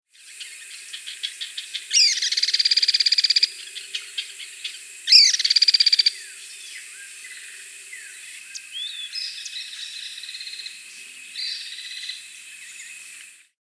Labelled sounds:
White-ringed Flycatcher (Conopias albovittatus)
- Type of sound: call
- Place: La Selva biological station, Heredia, Costa Rica
- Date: 2010-03-14 13:20